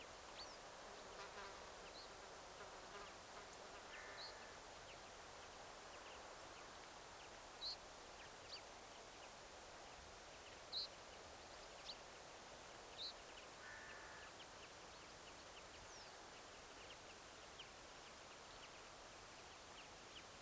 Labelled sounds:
Common Reed Bunting (Emberiza schoeniclus)
- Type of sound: flight call
- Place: Armorique Natural Regional Park (near Ouessant), Finistère, Bretagne, France
- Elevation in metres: 30
- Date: 2018-11-02 09:00